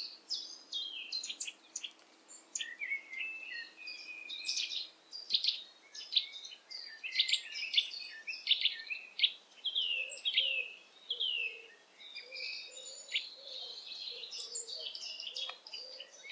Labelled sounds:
Eurasian Nuthatch (Sitta europaea)
- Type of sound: begging call